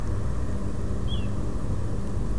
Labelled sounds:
Little Ringed Plover (Charadrius dubius)
- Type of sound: flight call, nocturnal flight call
- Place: Great Britain (near Hunmanby), North Yorkshire, England, United Kingdom
- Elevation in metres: 60
- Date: 2021-06-03 22:28